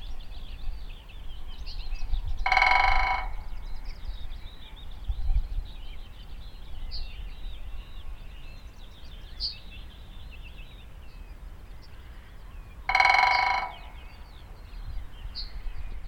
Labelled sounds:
Great Spotted Woodpecker (Dendrocopos major)
- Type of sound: drumming